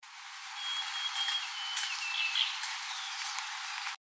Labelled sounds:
Black-headed Sibia (Heterophasia desgodinsi)
- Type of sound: song
- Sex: male
- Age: adult
- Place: Baihualing, Gaoligongshan, Yunnan, China
- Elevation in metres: 2600
- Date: 2021-02-20 18:45